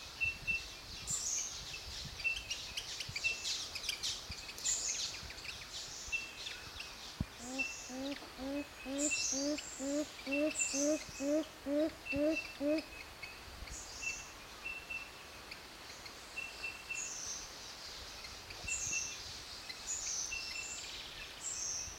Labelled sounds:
Lemon Dove (Columba larvata)
- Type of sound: song